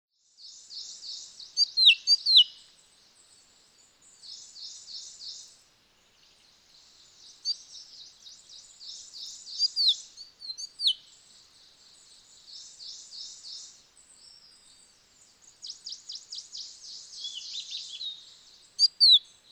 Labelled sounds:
Rufous-naped Tit (Periparus rufonuchalis)
- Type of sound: call
- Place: Yusmarg, Jammu and Kashmir, India
- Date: 2019-06-26 6:05